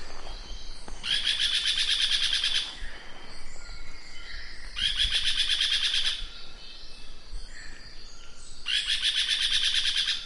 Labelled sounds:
Para Foliage-gleaner (Automolus paraensis)
- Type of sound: song